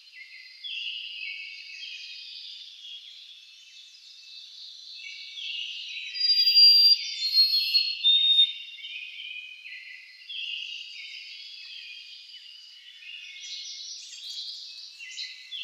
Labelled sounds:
White-throated Sparrow (Zonotrichia albicollis)
- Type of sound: song